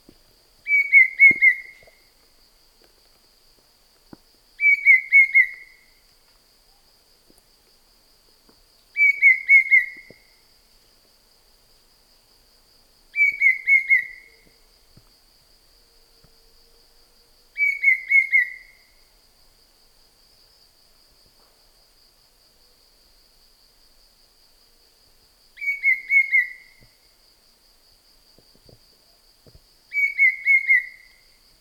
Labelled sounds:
Banded Bay Cuckoo (Cacomantis sonneratii)
- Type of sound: call
- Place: Porora, India
- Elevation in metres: 50
- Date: 2023-04-19 19:04
- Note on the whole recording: Directly overhead, from a rubber tree's foliage